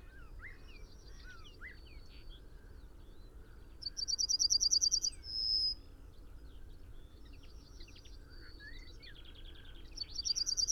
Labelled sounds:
Yellowhammer (Emberiza citrinella)
- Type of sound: song